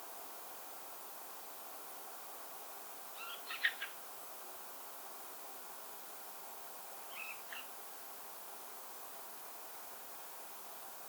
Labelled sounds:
Fieldfare (Turdus pilaris)
- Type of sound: flight call, nocturnal flight call
- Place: Arnhem, Arnhem, Gelderland, Netherlands
- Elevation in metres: 10
- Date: 2019-10-28 04:59